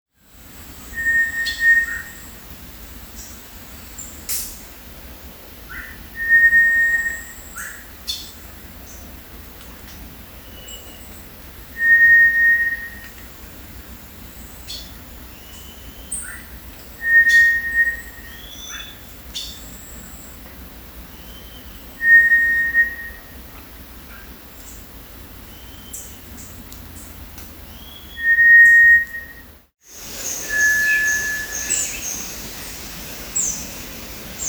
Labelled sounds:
Cinereous Tinamou (Crypturellus cinereus)
- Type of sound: song
- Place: Meerzorg, Meerzorg, Commewijne, Suriname
- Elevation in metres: 10
- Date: 2019-08-03 11:00